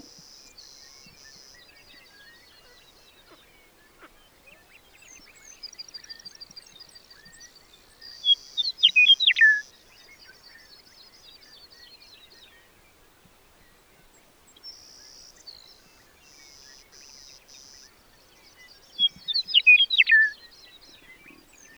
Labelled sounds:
Western Meadowlark (Sturnella neglecta)
- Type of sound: song